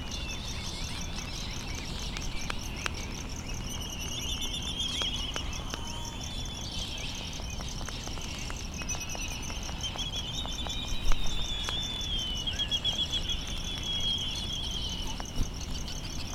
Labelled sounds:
Laysan Albatross (Phoebastria immutabilis)